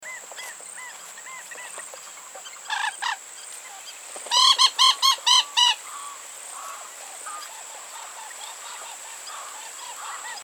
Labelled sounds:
African Jacana (Actophilornis africanus)
- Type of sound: call
- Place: Lake Manyara National Park, road loop to lake, Babati, Arusha, Tanzania
- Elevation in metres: 950
- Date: 2017-10-31 15:07